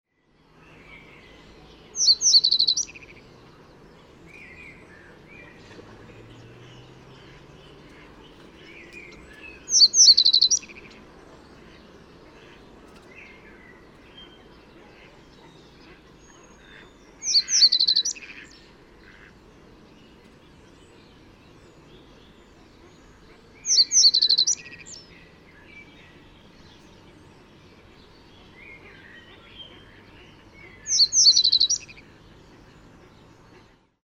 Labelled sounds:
Common Reed Bunting (Emberiza schoeniclus)
- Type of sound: song
- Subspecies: schoeniclus
- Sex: male
- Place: Gmina Stary Brus (near Dominiczyn), włodawski, lubelskie, Poland
- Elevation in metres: 170
- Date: 2018-03-31 18:50